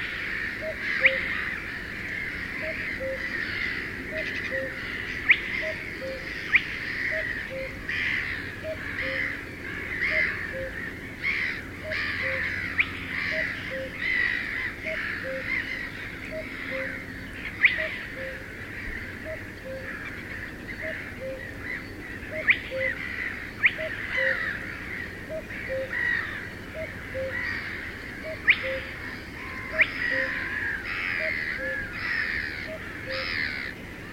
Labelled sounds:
Spotted Crake (Porzana porzana)
- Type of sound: song